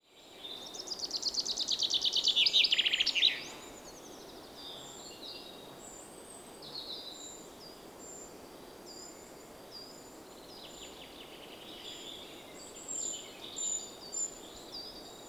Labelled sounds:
Common Chaffinch (Fringilla coelebs)
- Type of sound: song
- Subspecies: coelebs
- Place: Termes, Lozère, Languedoc-Roussillon Midi-Pyrénées, France
- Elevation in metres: 1100
- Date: 2016-06-26 17:20